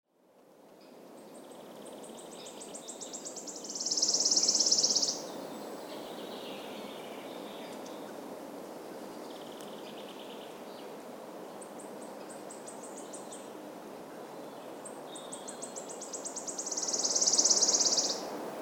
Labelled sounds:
Wood Warbler (Phylloscopus sibilatrix)
- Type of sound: song
- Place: Rozendaal, Rozendaal, Gelderland, Netherlands
- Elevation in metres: 90
- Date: 2015-04-27 13:40